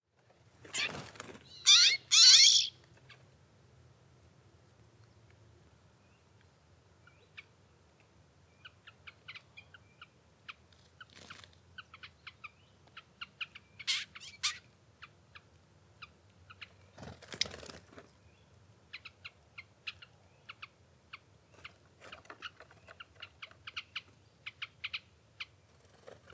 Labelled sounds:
Brambling (Fringilla montifringilla)
- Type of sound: call
- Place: Kåddis, Umeå, Västerbottens län, Sweden
- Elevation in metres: 60
- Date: 2022-08-18 19:00